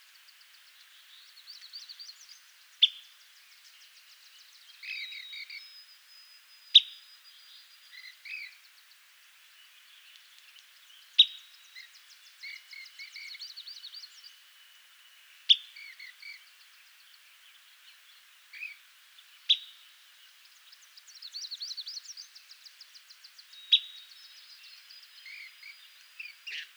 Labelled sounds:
Alder Flycatcher (Empidonax alnorum)
- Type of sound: call